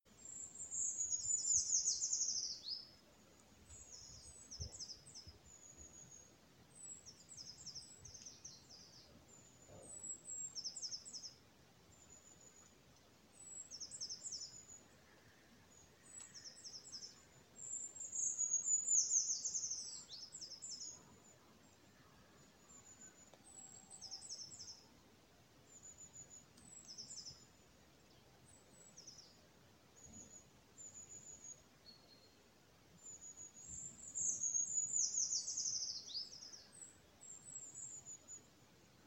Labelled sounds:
Eurasian Treecreeper (Certhia familiaris)
- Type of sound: song
- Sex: male
- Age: adult
- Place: Kopačevo, Općina Bilje, Osijek-Baranja County, Croatia
- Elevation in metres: 80
- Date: 2022-02-08 11:30
- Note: same bird as: XC701015; male singing cca 3-4 metres up on the trunk while foraging; two other singing males in a circle of around 100 m; when encountered sang for about 25 minutes with pauses of 1-2 minutes or shorter; habitat: riparian swamp forest consisting mainly of tall and dense willow trees and poplars; Cyanistes caeruleus singing nearby